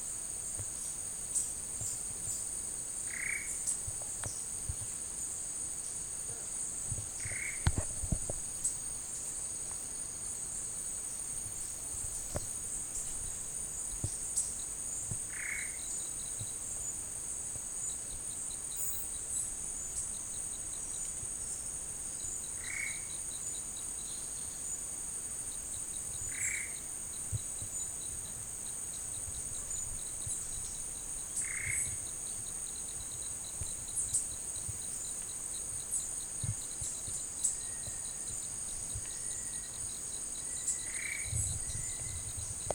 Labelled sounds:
Bay Wren (Cantorchilus nigricapillus)
- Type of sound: call